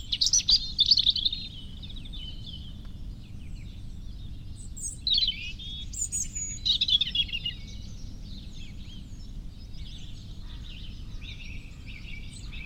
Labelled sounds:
European Robin (Erithacus rubecula)
- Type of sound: song